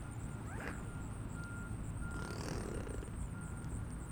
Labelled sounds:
Mute Swan (Cygnus olor)
- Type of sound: call
- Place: Point Pleasant Beach, Ocean County, New Jersey, United States
- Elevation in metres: 0
- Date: 2022-11-04 09:00